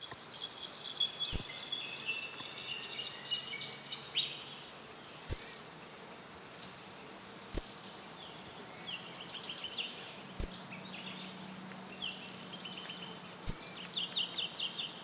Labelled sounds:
Cordilleran Flycatcher (Empidonax occidentalis)
- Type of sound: call
- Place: Barranca Rancho Liebre, Sinaloa, Mexico
- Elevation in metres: 1900
- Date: 2002-04-03 10:30
- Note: ID certainty 90%. (Archiv. tape 145 side B track 41 seq. B)